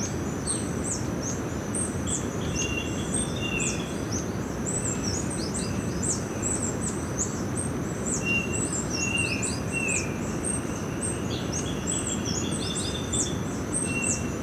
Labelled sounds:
Stripe-throated Hermit (Phaethornis striigularis)
- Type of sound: song